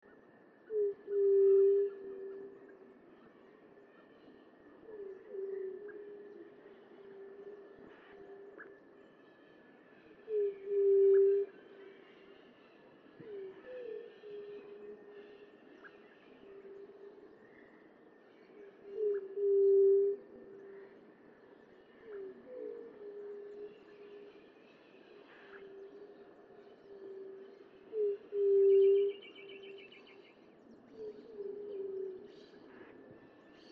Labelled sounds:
White-tipped Dove (Leptotila verreauxi)
- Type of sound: song
- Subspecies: decipiens
- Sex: male
- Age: adult
- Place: Reserva Paraba Frente Roja (Armonia), Departamento de Cochabamba, Bolivia
- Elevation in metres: 1500
- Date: 2021-11-21 10:38
- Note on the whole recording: different from the one recorded earlier; others in the background